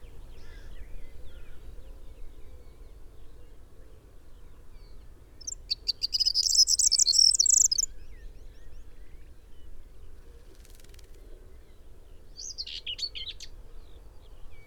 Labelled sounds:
Corn Bunting (Emberiza calandra)
- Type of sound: song